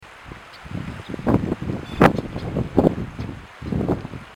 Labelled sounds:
Little Tern (Sternula albifrons)
- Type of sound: call
- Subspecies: placens
- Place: Werribee Treatment Plant, Victoria, Australia
- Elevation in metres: 0
- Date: 2013-02-18 09:00
- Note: Birds calling as they fly in to roost on rocks